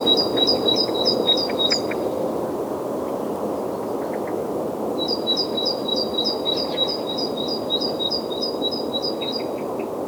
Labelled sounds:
Great Tit (Parus major)
- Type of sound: song
- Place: Augsburg, Bavarian Swabia, Bavaria, Germany
- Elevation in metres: 490
- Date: 2013-01-16 09:00